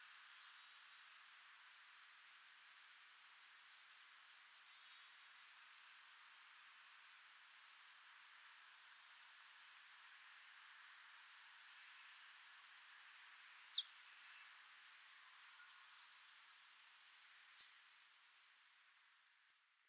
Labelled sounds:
Red Avadavat (Amandava amandava)
- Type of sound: call